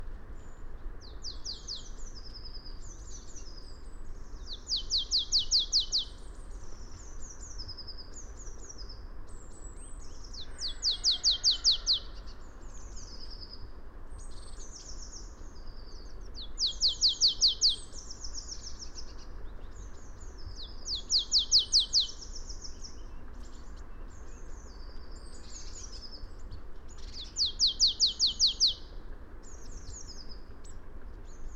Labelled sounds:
Marsh Tit (Poecile palustris)
- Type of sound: song
- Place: Pinneberg (near Bönningstedt), Schleswig-Holstein, Germany
- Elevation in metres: 20
- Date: 2021-01-31 13:30